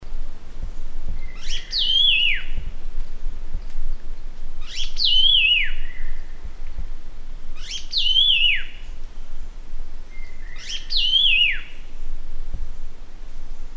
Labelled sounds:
Scaly Laughingthrush (Trochalopteron subunicolor)
- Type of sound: call
- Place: Eaglenest Wildlife Sanctuary, Arunachal Pradesh, India
- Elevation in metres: 2300
- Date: 2011-04-22 10:25